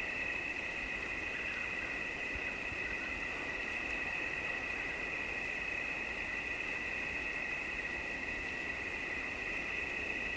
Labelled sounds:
Fea's Petrel (Pterodroma feae)